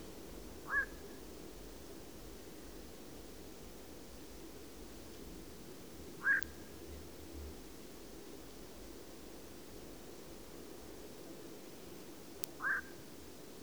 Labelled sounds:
Black-crowned Night Heron (Nycticorax nycticorax)
- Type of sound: nocturnal flight call
- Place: Schmalkalden-Meiningen (near Kaltenwestheim), Thüringen, Germany
- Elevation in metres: 500
- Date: 2021-05-14 01:15